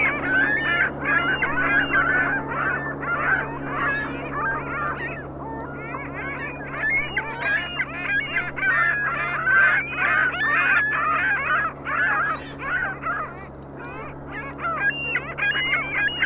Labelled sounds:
Ring-billed Gull (Larus delawarensis)
- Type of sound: call